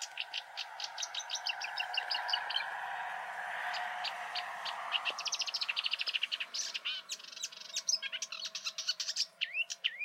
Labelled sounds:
Marsh Warbler (Acrocephalus palustris)
- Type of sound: song